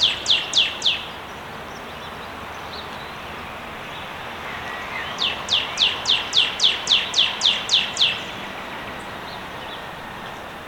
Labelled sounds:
Northern Cardinal (Cardinalis cardinalis)
- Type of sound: call